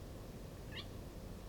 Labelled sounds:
Spotted Crake (Porzana porzana)
- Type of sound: nocturnal flight call
- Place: Arrondissement de Caen (near Feuguerolles-Bully), Calvados, Normandie, France
- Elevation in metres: 60
- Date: 2022-08-24 04:26
- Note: Initially posted as a mystery, solved thanks to Robert Ekman & Jacques Girard